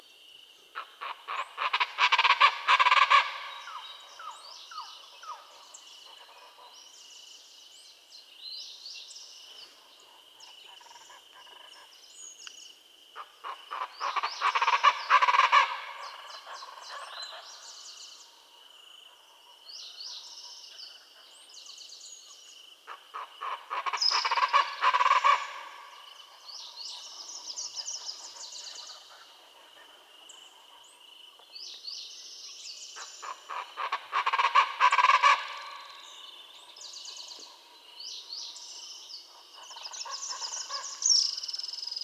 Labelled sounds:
West Mexican Chachalaca (Ortalis poliocephala)
- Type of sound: song
- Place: San Juan Bautista Guelache, Oaxaca, Mexico
- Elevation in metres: 2200
- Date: 2022-06-05 07:38